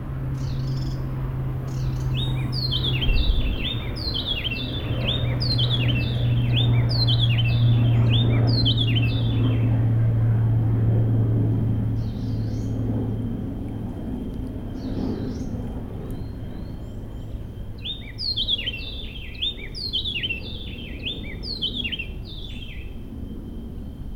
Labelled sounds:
Rufous-breasted Wren (Pheugopedius rutilus)